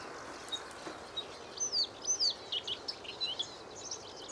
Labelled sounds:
Bluethroat (Luscinia svecica)
- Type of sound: flight call, song
- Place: Lexmond, Vijfheerenlanden, Zuid-Holland, Netherlands
- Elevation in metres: 1
- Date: 2020-06-01 7:13